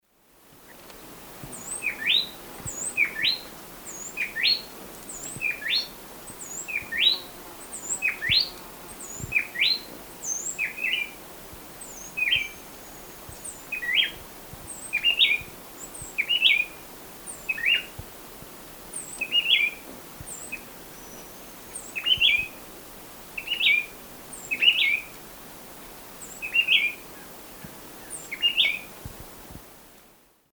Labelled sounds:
Bar-winged Wood Wren (Henicorhina leucoptera)
- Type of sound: song
- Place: Zamora-Chinchipe: Mirador, Cordillera del Condor, Ecuador
- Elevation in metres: 1300